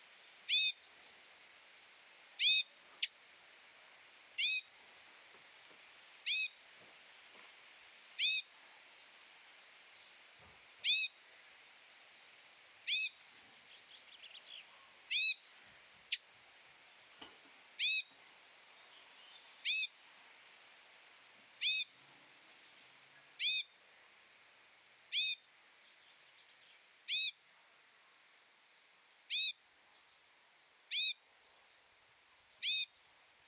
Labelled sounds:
Lesser Whitethroat (Curruca curruca)
- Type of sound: begging call, call
- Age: juvenile
- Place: Mazirbe, Dundaga parish, Talsi Municipality, Latvia
- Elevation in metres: 20
- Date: 2022-07-10 14:30
- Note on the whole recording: Newly fledged young in the garden while calling